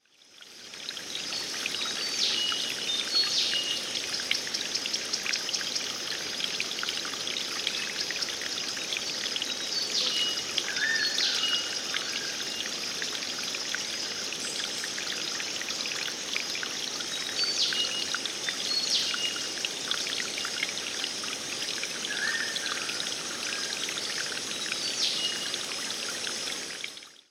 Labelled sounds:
Pilotbird (Pycnoptilus floccosus)
- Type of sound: song
- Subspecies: sandlandi
- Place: Darkes Forest, New South Wales, Australia
- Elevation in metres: 360
- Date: 2013-07-20 10:30